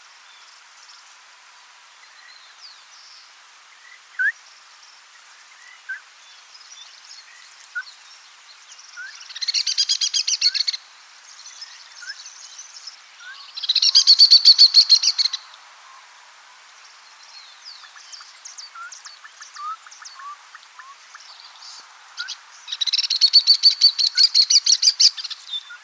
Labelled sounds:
Crag Chilia (Ochetorhynchus melanurus)
- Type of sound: song